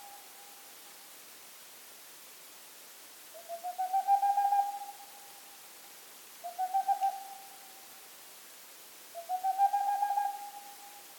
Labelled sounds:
Boreal Owl (Aegolius funereus)
- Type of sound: song